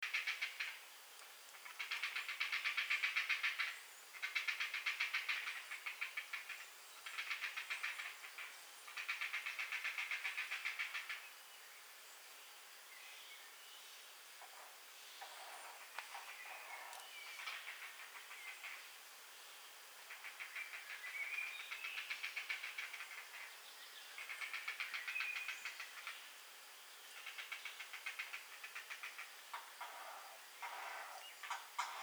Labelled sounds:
Grey Heron (Ardea cinerea)
- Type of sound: begging call, call, flight call
- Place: Grünsink (near Hofstetten), Landsberg am Lech, Oberbayern, Bayern, Germany
- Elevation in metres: 650
- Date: 2015-06-28 18:25
- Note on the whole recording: Same scenario as in XC261369, two weeks later. Soon the nestling time will have gone